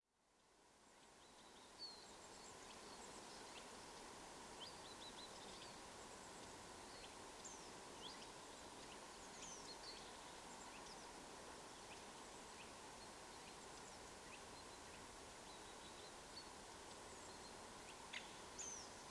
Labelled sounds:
Red-throated Pipit (Anthus cervinus)
- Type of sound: call, flight call
- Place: Robertsfors Ö, Robertsfors Municipality, Västerbottens län, Sweden
- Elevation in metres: 0
- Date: 2023-08-28 07:00
- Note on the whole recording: Multiple calls from migrant birds overhead